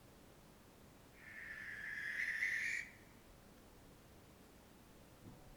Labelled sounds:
Western Barn Owl (Tyto alba)
- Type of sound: call
- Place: Pontorson, Manche, Normandie, France
- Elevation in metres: 20
- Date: 2020-04-23 03:30